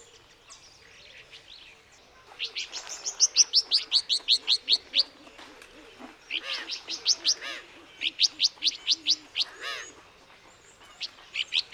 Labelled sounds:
Green-backed Eremomela (Eremomela canescens)